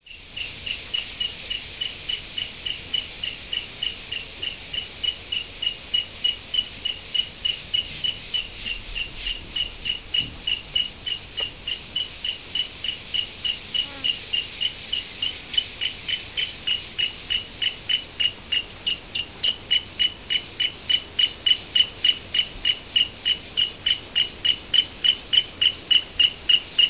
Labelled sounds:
Russet-crowned Crake (Rufirallus viridis)
- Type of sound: song
- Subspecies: brunnescens
- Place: Córrego Samambaia, Nova Granada, São Paulo, Brazil
- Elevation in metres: 480
- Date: 2019-10-19 12:30